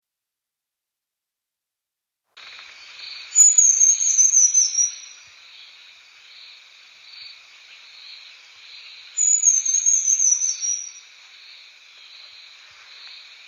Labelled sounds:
Nepal Cupwing (Pnoepyga immaculata)
- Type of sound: song
- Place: Langtang, Nepal